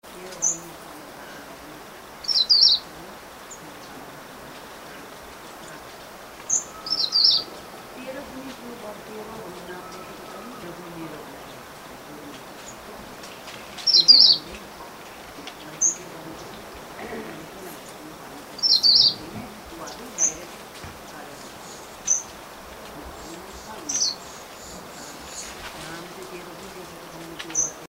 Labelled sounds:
Ashy-throated Warbler (Phylloscopus maculipennis)
- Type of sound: song
- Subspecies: maculipennis
- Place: Zhemgang, Bhutan
- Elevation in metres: 550
- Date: 2012-11-11 10:00